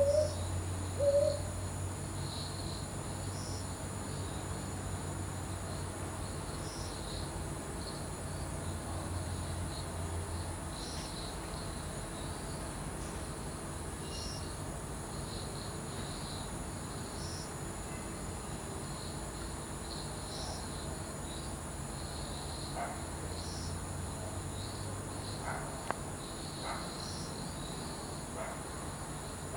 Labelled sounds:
Brown Hawk-Owl (Ninox scutulata)
- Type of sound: call